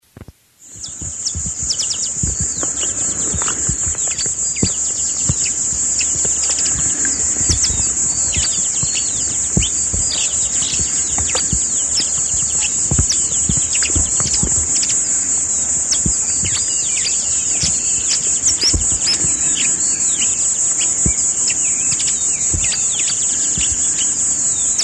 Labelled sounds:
Citron-headed Yellow Finch (Sicalis luteocephala)
- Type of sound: song
- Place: Chuquisaca: 11 road km NW Tarabuco, Bolivia
- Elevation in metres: 3300
- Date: 1995-03-10
- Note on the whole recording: Polylepis scrub. Ref.: NK CVIA 574-615